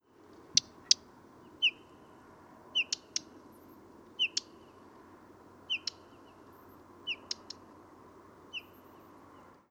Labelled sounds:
Whinchat (Saxicola rubetra)
- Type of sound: alarm call
- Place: Degernäs, Umeå, Västerbottens län, Sweden
- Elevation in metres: 10
- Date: 2019-07-16 23:00